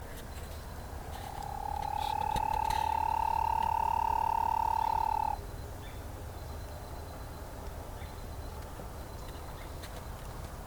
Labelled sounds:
White-breasted Tapaculo (Eleoscytalopus indigoticus)
- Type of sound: song
- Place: Nova Veneza, Santa Catarina, Brazil
- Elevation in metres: 250
- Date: 2013-07-06 09:30